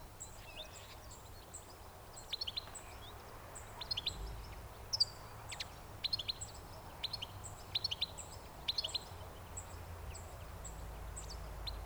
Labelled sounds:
European Goldfinch (Carduelis carduelis)